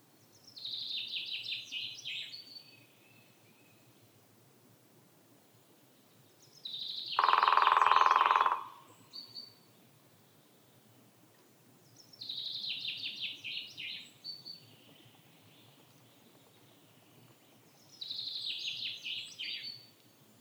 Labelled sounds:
Grey-headed Woodpecker (Picus canus)
- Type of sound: drums and call